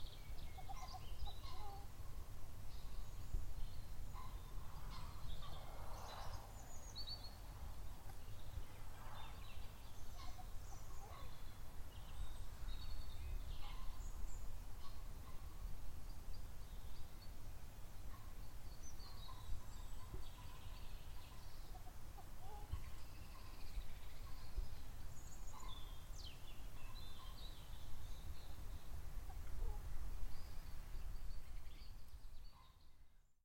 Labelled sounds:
Common Pheasant (Phasianus colchicus)
- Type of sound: call